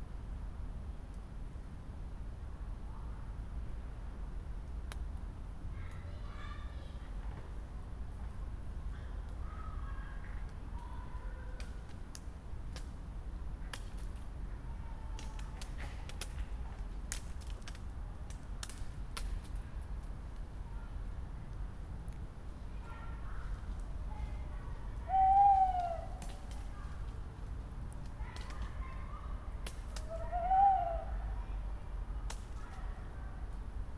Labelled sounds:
Tawny Owl (Strix aluco)
- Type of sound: song